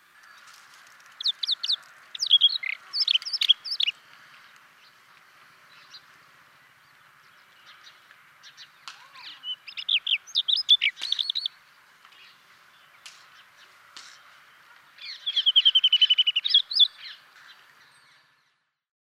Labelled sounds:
Brown Rock Chat (Oenanthe fusca)